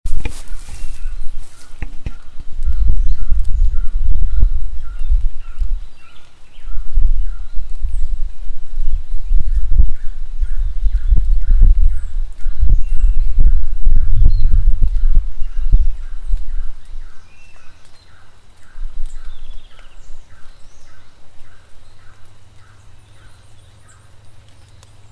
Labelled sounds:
Chestnut Wood Quail (Odontophorus hyperythrus)
- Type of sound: call
- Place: El 18, Valle del Cauca, Colombia
- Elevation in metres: 2000
- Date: 2017-02-18 07:30